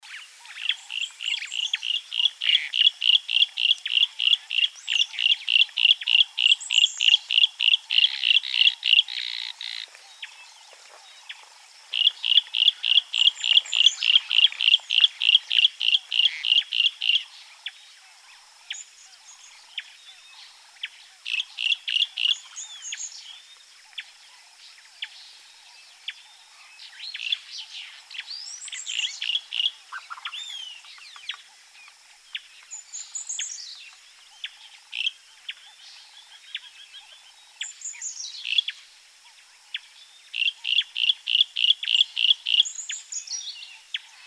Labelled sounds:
Brown-tailed Apalis (Apalis flavocincta)
- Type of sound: song
- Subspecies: flavocincta
- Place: Buffalo Springs NP, Kenya
- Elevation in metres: 900
- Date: 2018-11-16 07:30